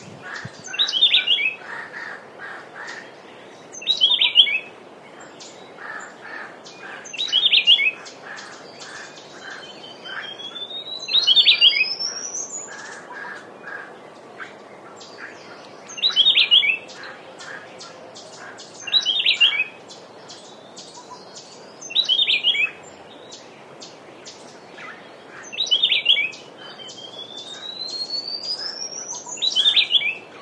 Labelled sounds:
Grey-breasted Wood Wren (Henicorhina leucophrys)
- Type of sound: song